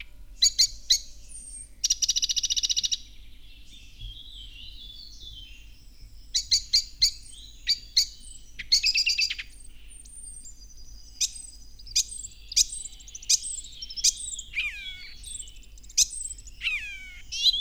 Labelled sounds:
Icterine Warbler (Hippolais icterina)
- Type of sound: song